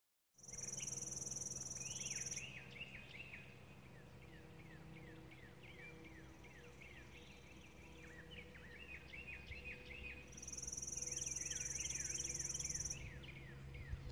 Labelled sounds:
Chipping Sparrow (Spizella passerina)
- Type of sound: song
- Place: New Life baptist Church, United States
- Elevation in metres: 150
- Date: 2016-03-24 08:00
- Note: Carolina Wren